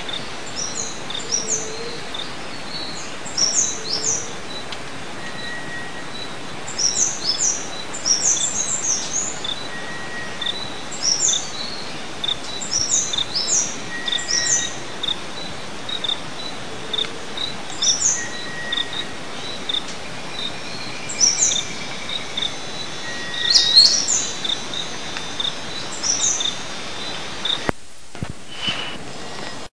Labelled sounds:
Chestnut-vented Conebill (Conirostrum speciosum)
- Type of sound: song